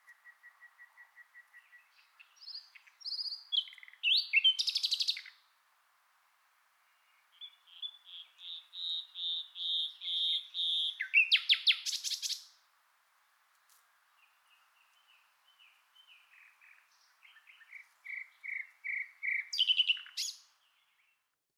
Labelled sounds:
Common Nightingale (Luscinia megarhynchos)
- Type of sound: song